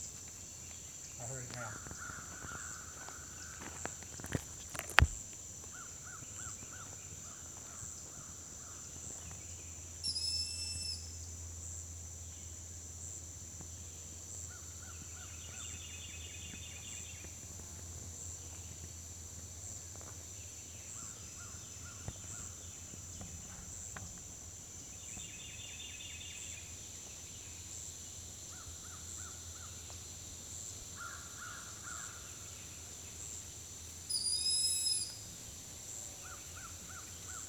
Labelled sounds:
Broad-winged Hawk (Buteo platypterus)
- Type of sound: call
- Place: 7 (near Goldonna), Natchitoches Parish, Louisiana, United States
- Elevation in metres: 40
- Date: 2014-07-07 09:01